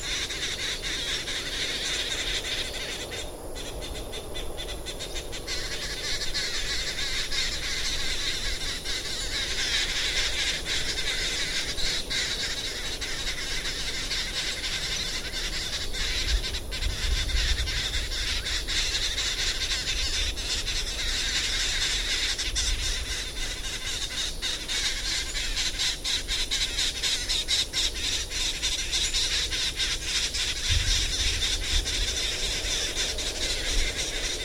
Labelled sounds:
San Blas Jay (Cyanocorax sanblasianus)
- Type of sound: song